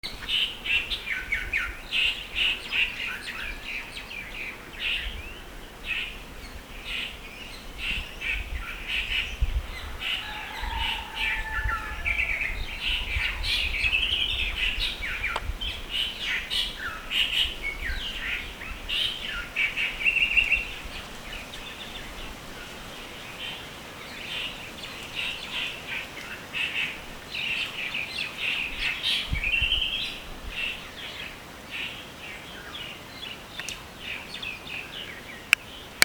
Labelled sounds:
Southern Marquesan Reed Warbler (Acrocephalus mendanae)
- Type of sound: song
- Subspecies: mendanae
- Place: Atuona, Hiva Oa, Marquesas Is., French Polynesia, France
- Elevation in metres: 30
- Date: 2011-02-01 14:00